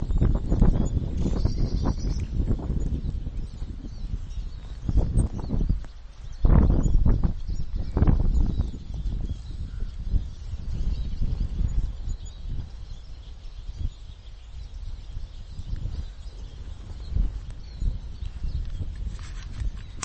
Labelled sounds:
Eurasian Siskin (Spinus spinus)
- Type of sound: call, flight call, song
- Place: Gmina Kęty (near Kęty), Powiat oświęcimski, Małopolskie, Poland
- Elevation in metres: 280
- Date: 2021-02-12 13:05